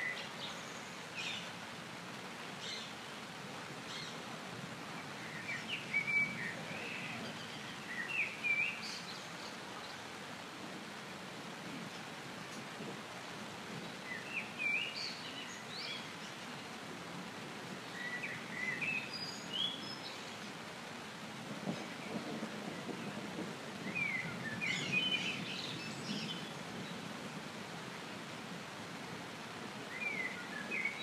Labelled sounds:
Common Blackbird (Turdus merula)
- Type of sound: song